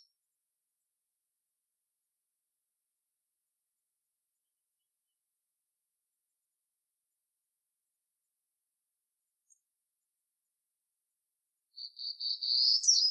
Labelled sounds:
Townsend's Warbler (Setophaga townsendi)
- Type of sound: song